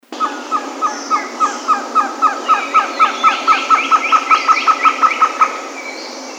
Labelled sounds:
Baird's Trogon (Trogon bairdii)
- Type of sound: song
- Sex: male
- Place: Reserva Biologica Carara, Costa Rica
- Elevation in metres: 280
- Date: 2002-04-29 00:00